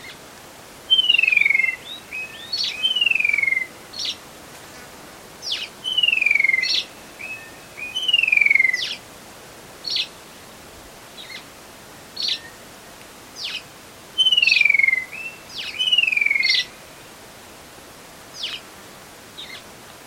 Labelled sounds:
Bokmakierie (Telophorus zeylonus)
- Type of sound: duet, song
- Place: Patatsfontein, Montagu, Western Cape, South Africa
- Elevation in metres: 540
- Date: 2015-04-28 16:45
- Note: cheeorrrr song phrase answered by whoree-whoree-whoree